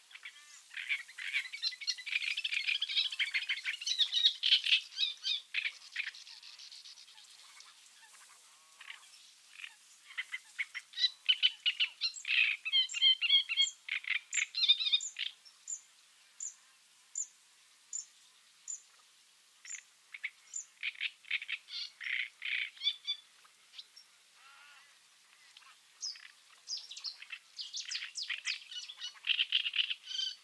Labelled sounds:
Great Reed Warbler (Acrocephalus arundinaceus)
- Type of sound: song